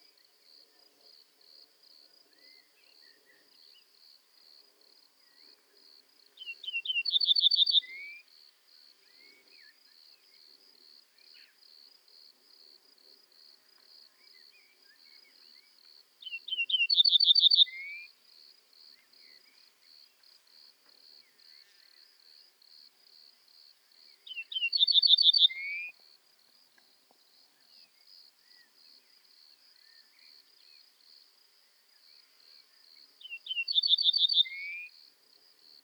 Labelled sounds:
Ortolan Bunting (Emberiza hortulana)
- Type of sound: song